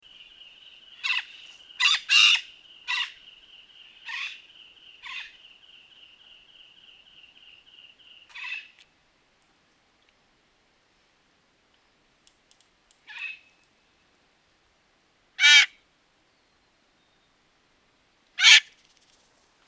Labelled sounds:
Golden-plumed Parakeet (Leptosittaca branickii)
- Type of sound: call
- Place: Acanama, Loja, Ecuador
- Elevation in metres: 3000
- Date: 2013-02-02 12:15